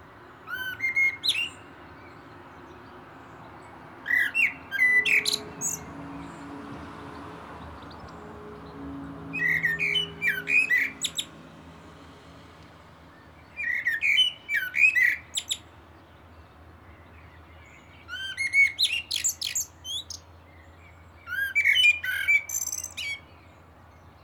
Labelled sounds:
Common Blackbird (Turdus merula)
- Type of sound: song